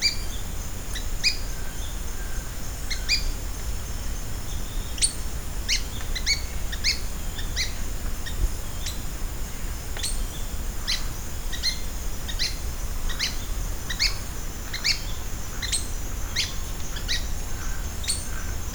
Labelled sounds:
Ochre-bellied Flycatcher (Mionectes oleagineus)
- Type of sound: song